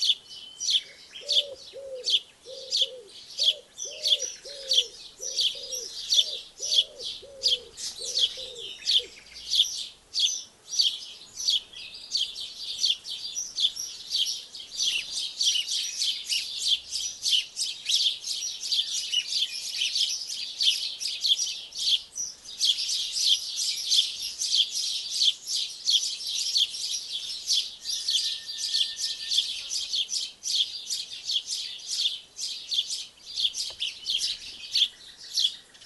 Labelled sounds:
House Sparrow (Passer domesticus)